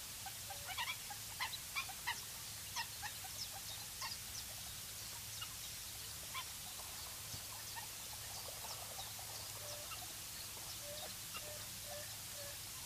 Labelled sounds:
Black-winged Stilt (Himantopus himantopus)
- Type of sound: call